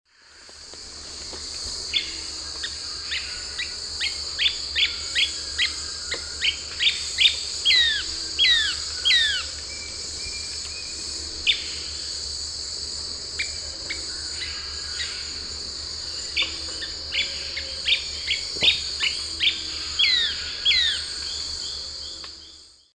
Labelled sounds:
Ochre-bellied Flycatcher (Mionectes oleagineus)
- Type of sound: song
- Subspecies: oleagineus
- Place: Sucumbíos: 'La Selva Jungle Lodge', n bank Río Napo, Ecuador
- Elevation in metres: 220